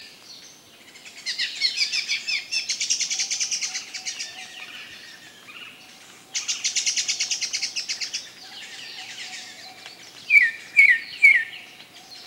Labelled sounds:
Red-crowned Ant Tanager (Habia rubica)